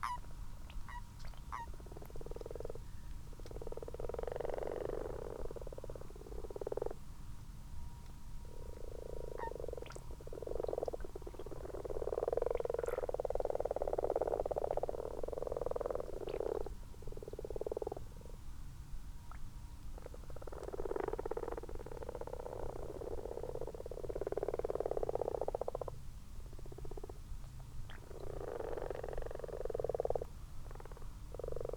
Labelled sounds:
Common Frog (Rana temporaria)
- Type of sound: advertisement call